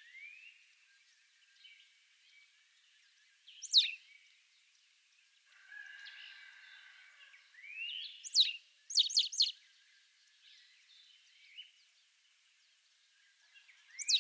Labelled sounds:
Rusty Sparrow (Aimophila rufescens)
- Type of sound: song